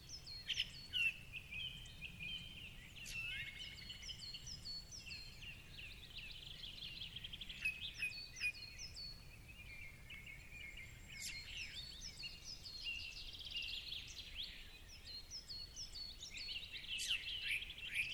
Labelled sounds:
Ring Ouzel (Turdus torquatus)
- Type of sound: Song